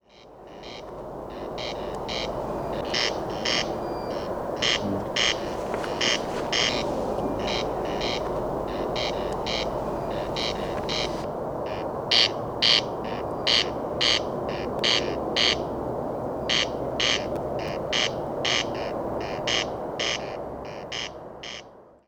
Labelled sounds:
Corn Crake (Crex crex)
- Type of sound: song
- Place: Bergshammar, Nyköping Municipality, Södermanlands län, Sweden
- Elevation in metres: 20
- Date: 2020-05-19 23:20